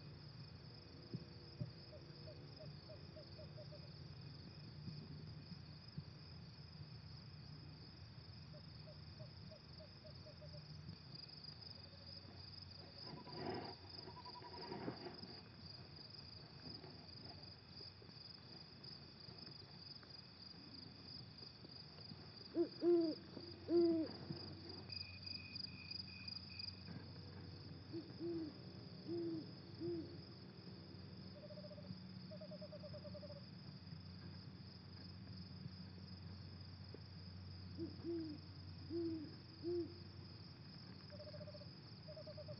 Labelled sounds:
Western Screech Owl (Megascops kennicottii)
- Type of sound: song